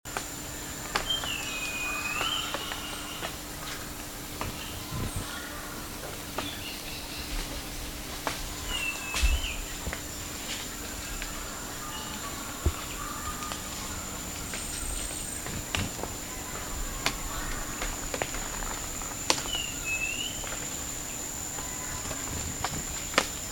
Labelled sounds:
Fuscous Flycatcher (Cnemotriccus fuscatus)
- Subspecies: duidae
- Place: PNN Chiribiquete, cunaré- Amú, Colombia
- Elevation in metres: 350
- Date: 2001-01-02